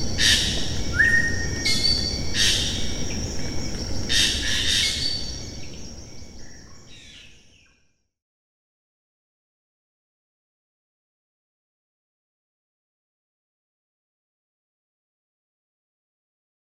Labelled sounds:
Hair-crested Drongo (Dicrurus hottentottus)
- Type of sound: song